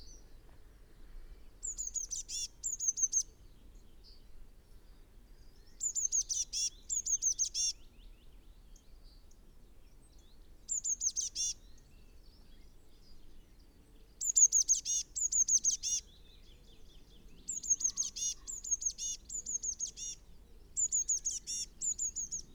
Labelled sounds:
Eurasian Blue Tit (Cyanistes caeruleus)
- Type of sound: call
- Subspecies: obscurus
- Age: adult
- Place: Ryedale District (near West Lutton), North Yorkshire, England, United Kingdom
- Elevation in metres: 100
- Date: 2022-05-17 07:05